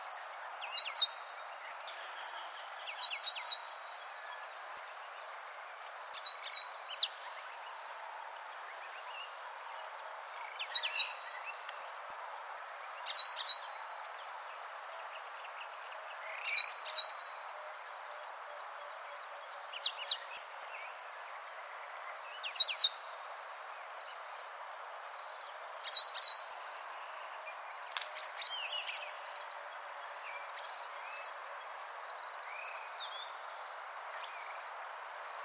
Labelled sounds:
African Pied Wagtail (Motacilla aguimp)
- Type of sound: song
- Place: Grahamstown, Western District, Eastern Cape, South Africa
- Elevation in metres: 80
- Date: 2019-04-29 15:30
- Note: Bird seen calling from a rock in the middle of a river in the late afternoon